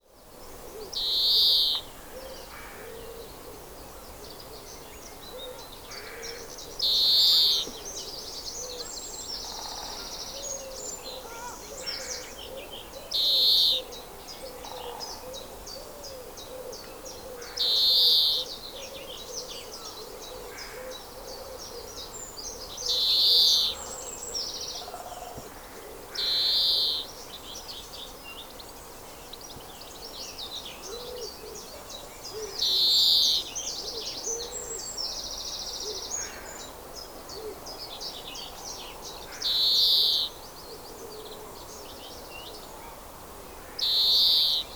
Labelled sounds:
European Greenfinch (Chloris chloris)
- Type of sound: song
- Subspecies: chloris
- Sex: male
- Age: adult
- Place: King's Lynn and West Norfolk District, Norfolk, England, United Kingdom
- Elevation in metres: 0
- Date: 2023-06-04 08:00